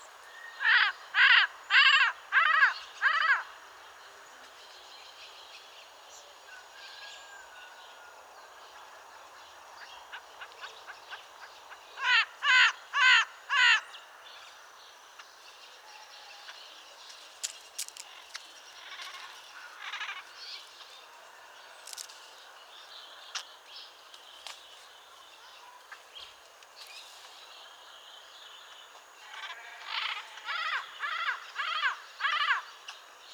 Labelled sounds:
Yellow-headed Amazon (Amazona oratrix)
- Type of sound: song
- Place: Oaxaca, San Augustin Etla, terreno de Golf, Mexico
- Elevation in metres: 1700
- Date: 2021-01-30 18:00